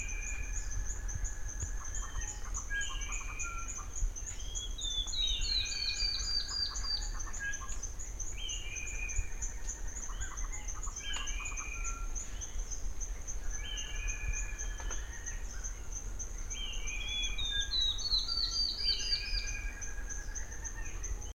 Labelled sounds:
Speckled Antshrike (Xenornis setifrons)
- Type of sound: song